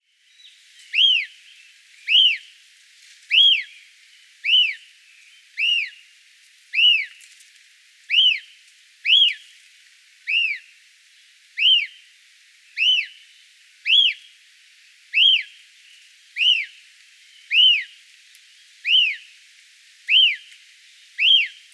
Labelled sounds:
Chilean Elaenia (Elaenia chilensis)
- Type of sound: call
- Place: Cementerio Aculeo, Maipo, Región Metropolitana, Chile
- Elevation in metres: 380
- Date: 2016-12-16 14:30